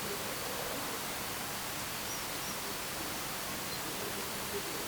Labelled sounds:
European Pied Flycatcher (Ficedula hypoleuca)
- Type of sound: flight call
- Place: Santa Maria, Mato Santo Espírito(near Tavira), Tavira, Faro, Portugal
- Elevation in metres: 30
- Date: 2019-09-20 02:06